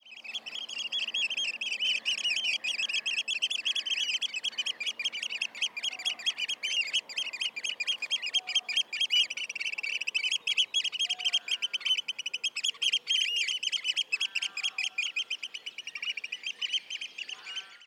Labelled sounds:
Eurasian Oystercatcher (Haematopus ostralegus)
- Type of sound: call
- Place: Chelmsford, Essex, England, United Kingdom
- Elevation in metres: 60
- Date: 2019-05-19 07:00
- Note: About four birds flying across the reservoir, calling as they flew in formation